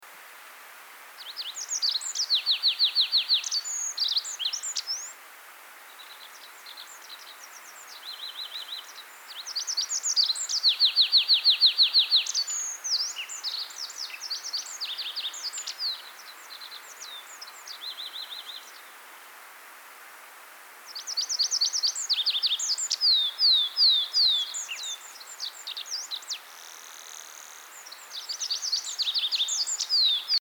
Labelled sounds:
Olive-backed Pipit (Anthus hodgsoni)
- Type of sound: song
- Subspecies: yunnanensis
- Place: Mongonmorit, Tov, Mongolia
- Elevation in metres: 2000
- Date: 2017-06-07 06:52